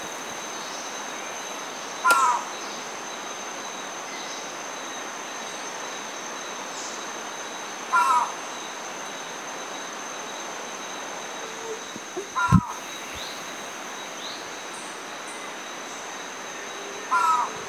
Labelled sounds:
Keel-billed Motmot (Electron carinatum)
- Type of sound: song
- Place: Kuskawás, La Castilla, Matagalpa, Nicaragua
- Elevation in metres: 900
- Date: 2021-04-15 12:30
- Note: Broadleaf forest. the recording was modified by cotting a mosquito sound and several birds calls because of the mosquito sound